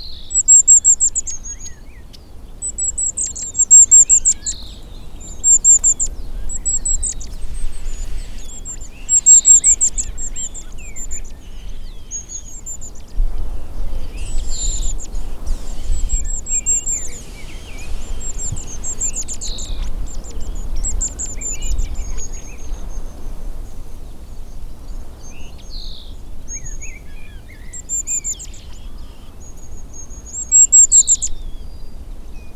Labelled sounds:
Long-tailed Tit (Aegithalos caudatus)